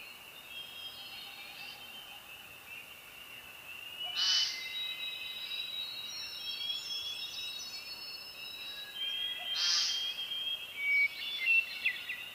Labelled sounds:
Hermit Thrush (Catharus guttatus)
- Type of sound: song